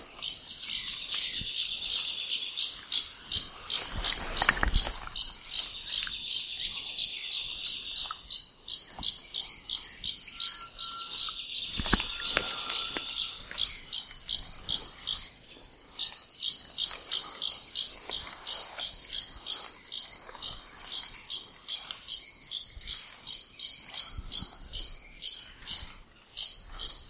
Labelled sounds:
Rufous-bellied Antwren (Isleria guttata)
- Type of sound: call
- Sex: male
- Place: Iwokrama River Lodge, Guyana
- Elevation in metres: 70
- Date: 2019-10-02 06:30